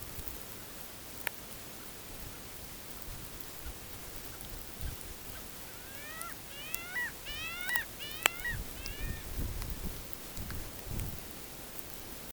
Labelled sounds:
Parasitic Jaeger (Stercorarius parasiticus)